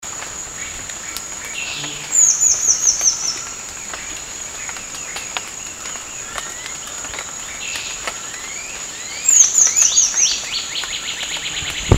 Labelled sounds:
White-eyed Stipplethroat (Epinecrophylla leucophthalma)
- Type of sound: song
- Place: Tierra Blanca, Loreto, Peru
- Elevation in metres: 170
- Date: 2013-06-13 10:00